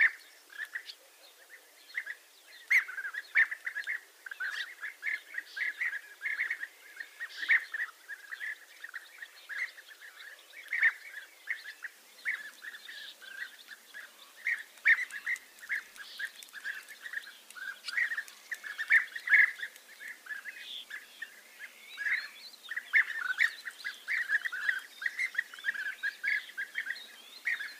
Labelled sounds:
European Bee-eater (Merops apiaster)